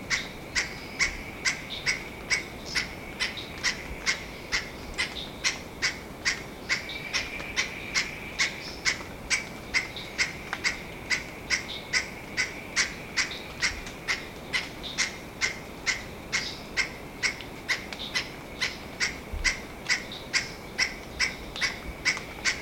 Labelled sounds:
White-throated Toucanet (Aulacorhynchus albivitta)
- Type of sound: song